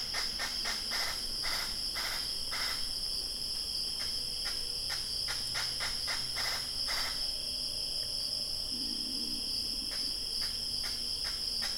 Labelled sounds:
Mount Kupe Bushshrike (Chlorophoneus kupeensis)
- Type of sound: song